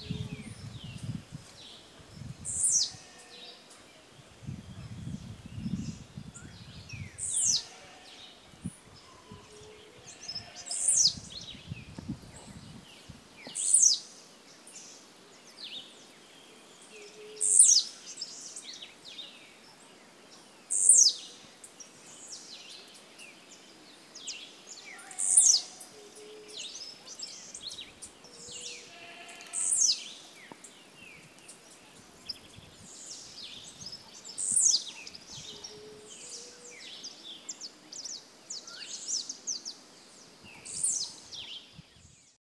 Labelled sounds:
Blue-black Grassquit (Volatinia jacarina)
- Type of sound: song